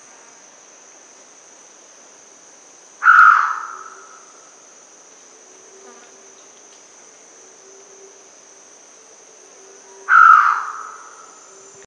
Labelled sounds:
Malayan Peacock-Pheasant (Polyplectron malacense)
- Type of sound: call